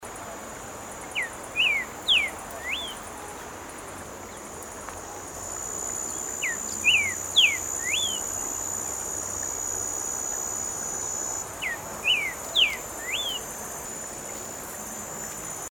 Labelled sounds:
Streaked Saltator (Saltator striatipectus)
- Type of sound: call
- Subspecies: striatipectus
- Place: Piscicola NY, Colombia
- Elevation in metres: 900
- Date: 2021-02-12 14:00